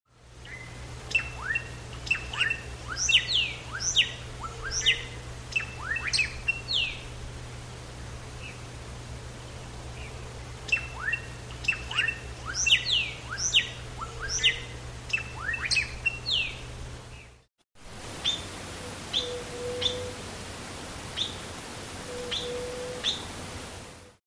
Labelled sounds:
Melodious Blackbird (Dives dives)
- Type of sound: call, duet
- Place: Lamanai Outpost Lodge, Belize
- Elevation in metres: 20
- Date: 2011-03-31